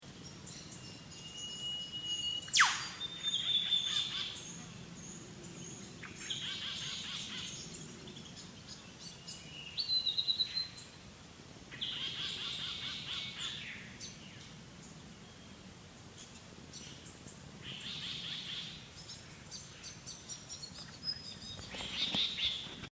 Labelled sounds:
Eastern Whipbird (Psophodes olivaceus)
- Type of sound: call
- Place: Bellawongarah, NSW, Australia
- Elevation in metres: 420
- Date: 2011-12-15 12:02
- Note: Starts with male whipcrack, then several bouts of chattering notes